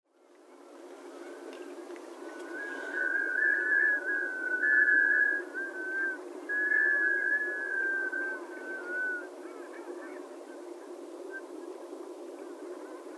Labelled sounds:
Black Scoter (Melanitta americana)
- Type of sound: song, wing noise
- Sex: male
- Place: Les Escoumins, La Haute-Côte-Nord, Québec, Canada
- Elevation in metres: 0
- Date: 2015-05-16 07:15
- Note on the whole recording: See XC295510. Habitat: rocky coastline, mud flats